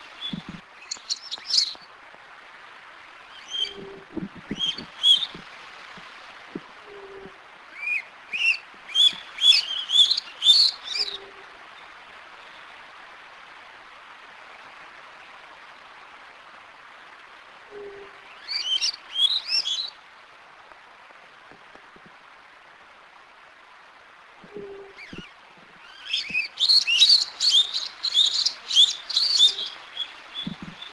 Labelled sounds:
White-collared Swift (Streptoprocne zonaris)
- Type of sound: call